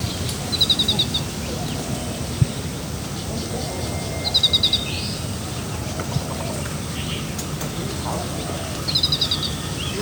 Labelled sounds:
Grey-capped Greenfinch (Chloris sinica)
- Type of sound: call
- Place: Donju Island, Matzu, Taiwan
- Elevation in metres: 70
- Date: 2018-05-25 06:34
- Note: Tascam DR100 MKIII + Rode NTG3 About 10m away